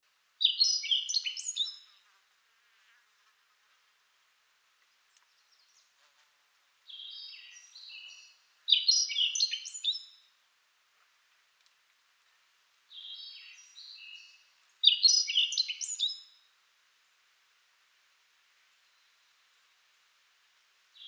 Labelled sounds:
Orange-billed Nightingale-Thrush (Catharus aurantiirostris)
- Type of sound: song
- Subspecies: clarus
- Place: Arroyo Hondo, Km 260 on Carretera 16 west of Yécora, Sonora, Mexico
- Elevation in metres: 1600
- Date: 2013-08-16 14:43
- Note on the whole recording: Individual No 3, 2nd recording of it (of 2) (1st is XC337692)